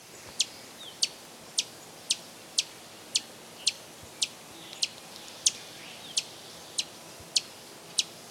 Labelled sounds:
White-eared Hummingbird (Basilinna leucotis)
- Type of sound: call
- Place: Floripondio road, Volcan de Nieve, Jalisco, Mexico
- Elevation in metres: 2400
- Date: 2002-03-25 08:00
- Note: ID certainty 100%. (Archiv. tape 141 side A track 31 seq. A)